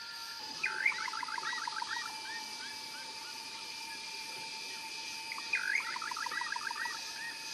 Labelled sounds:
Little Nightjar (Setopagis parvula)
- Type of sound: song
- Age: adult
- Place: Taquaral de Goiás, Taquaral de Goiás, Goiás, Brazil
- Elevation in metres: 750
- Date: 2023-10-01 5:51
- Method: in the hand